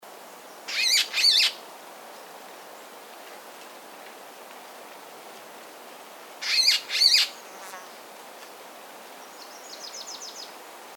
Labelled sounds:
Dwarf Jay (Cyanolyca nanus)
- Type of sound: song?
- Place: La Cumbre, Oaxaca, Mexico
- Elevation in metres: 2920
- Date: 2009-03-06 10:34
- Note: A single bird responding aggressively to playback